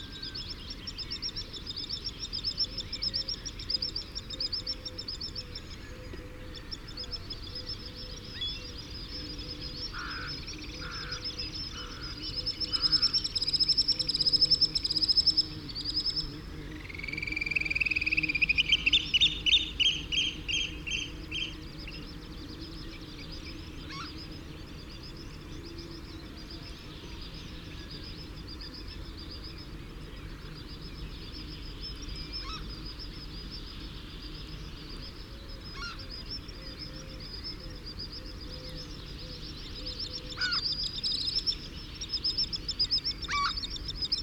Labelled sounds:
Common Gull (Larus canus)